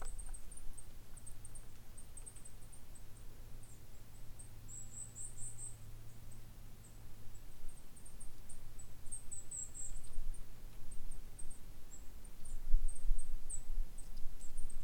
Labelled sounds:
Goldcrest (Regulus regulus)
- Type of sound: call
- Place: Römerweg, Stubalpe, Styria, Austria
- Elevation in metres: 1330
- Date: 2022-01-19 15:30